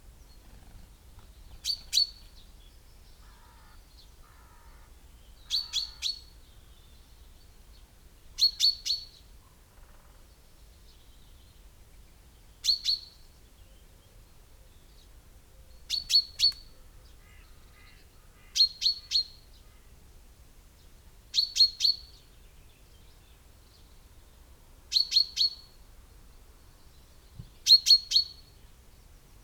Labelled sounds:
Common Chaffinch (Fringilla coelebs)
- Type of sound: call, song
- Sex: male
- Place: Ryedale District (near West Lutton), North Yorkshire, England, United Kingdom
- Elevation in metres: 100
- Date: 2015-02-14 07:45
- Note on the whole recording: Chaffinch call and song ... not filtered ... lavalier mics fixed to clothes pegs then clipped to twigs ... bird scarers ... bit over modulated